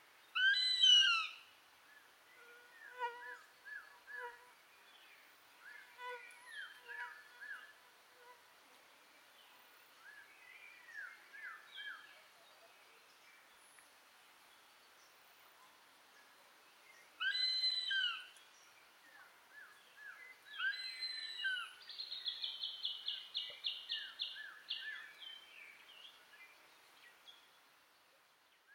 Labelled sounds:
Ayres's Hawk-Eagle (Hieraaetus ayresii)
- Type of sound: call